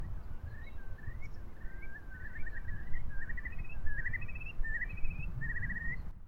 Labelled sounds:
Eurasian Whimbrel (Numenius phaeopus)
- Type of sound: song
- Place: Olhão, Olhão, Faro, Portugal
- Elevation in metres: 0
- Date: 2020-03-12 09:00